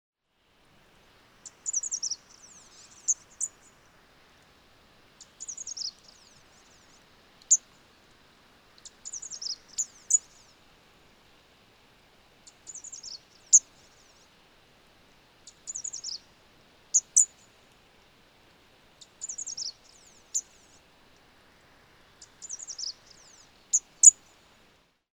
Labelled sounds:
Grey-sided Bush Warbler (Cettia brunnifrons)
- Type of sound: call
- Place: Sau Kharak, Uttarakhand, India
- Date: 2019-07-10 10:01